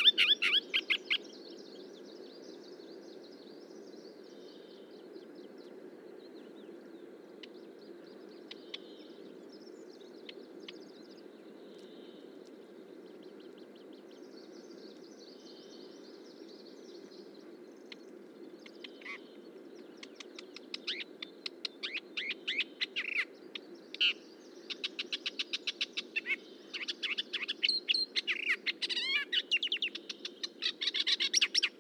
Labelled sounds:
Thick-billed Warbler (Arundinax aedon)
- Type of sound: song